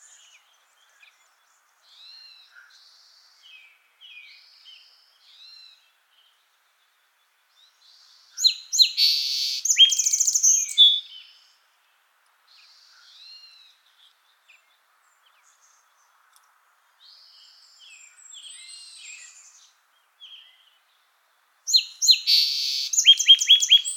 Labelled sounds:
Song Sparrow (Melospiza melodia)
- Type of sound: song